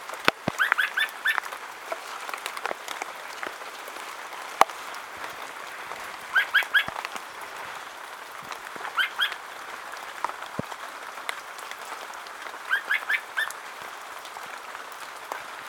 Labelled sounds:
Blackish Tapaculo (Scytalopus latrans)
- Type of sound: call
- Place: Cord. Kutukú, Patuca, Morona-Santiago, Ecuador
- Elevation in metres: 2100
- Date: 2017-09-17 11:07